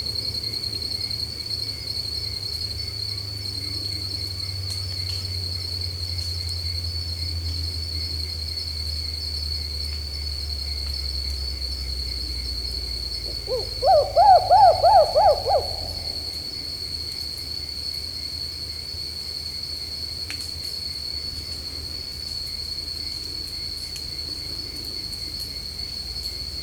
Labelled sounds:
Mottled Owl (Strix virgata)